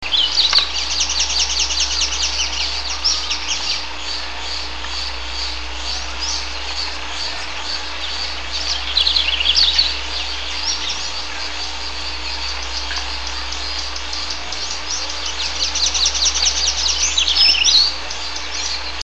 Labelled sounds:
Sayaca Tanager (Thraupis sayaca)
- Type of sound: song
- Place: Praça da Jaqueira, Recife, Pernambuco, Brazil
- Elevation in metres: 0
- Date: 2006-10-22 8:15